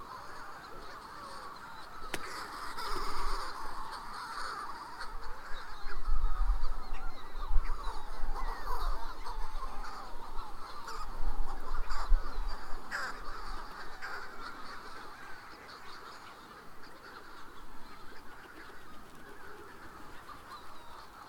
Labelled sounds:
Manx Shearwater (Puffinus puffinus)